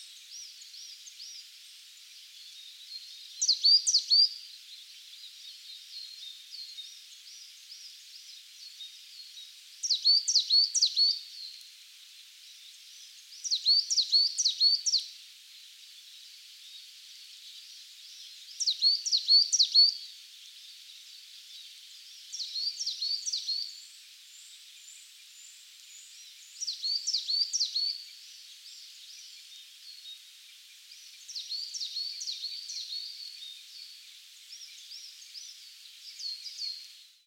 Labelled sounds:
Coal Tit (Periparus ater)
- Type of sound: song